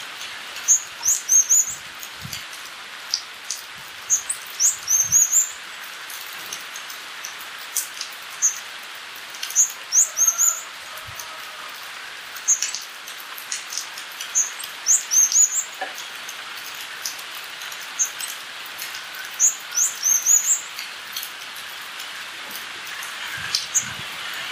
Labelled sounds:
Crowned Slaty Flycatcher (Griseotyrannus aurantioatrocristatus)
- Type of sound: song
- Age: adult
- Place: Reserva do Setor Sítio de Recreio Caraíbas-Goiânia, Goiás, Brazil
- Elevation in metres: 750
- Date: 2020-10-13 5:57